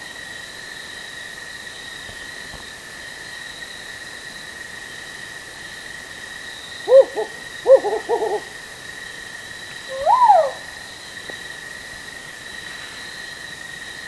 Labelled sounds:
African Wood Owl (Strix woodfordii)